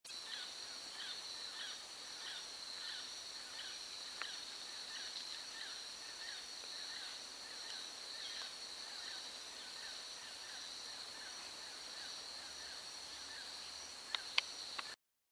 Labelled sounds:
Southern Mealy Amazon (Amazona farinosa)
- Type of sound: song
- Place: Ipatinga, Minas Gerais, Brazil
- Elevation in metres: 240
- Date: 2013-10-09 16:00